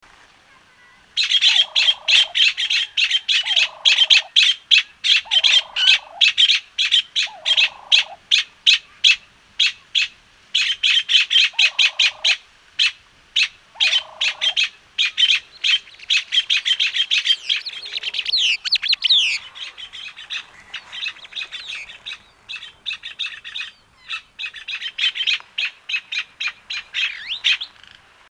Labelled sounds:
Red-billed Buffalo Weaver (Bubalornis niger)
- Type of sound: call, song
- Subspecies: intermedius
- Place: Liben Plain, Ethiopia
- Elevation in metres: 1600
- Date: 2015-01-04 17:00
- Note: calls and a bit of song from a flock of five or so birds in a large tree along a road through an overgrazed, open plain